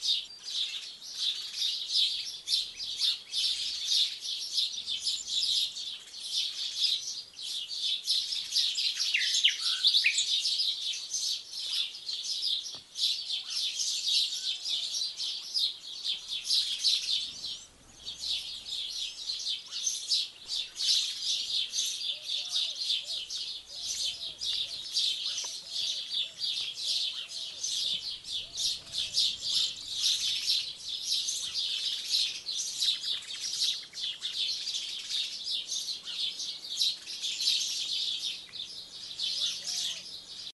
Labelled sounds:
House Sparrow (Passer domesticus)